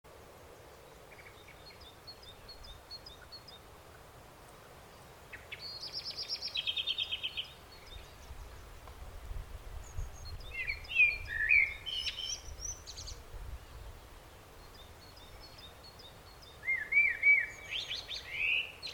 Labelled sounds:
Common Blackbird (Turdus merula)
- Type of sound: flight call, song
- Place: río jándula, sierra de andújar, jaén, andalucía, Spain
- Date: 2017-04-19